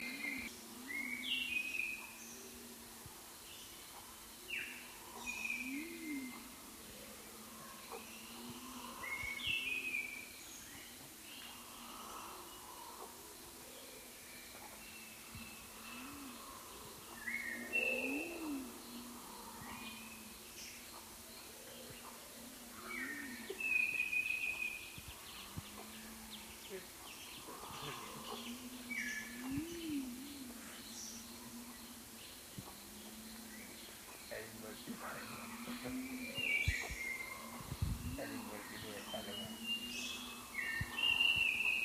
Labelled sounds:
Orange-sided Thrush (Geokichla peronii)
- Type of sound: call
- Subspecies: audacis
- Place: Wulur, Damar Island, Southwest Maluku, Indonesia
- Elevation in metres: 200
- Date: 2001-08-18 08:00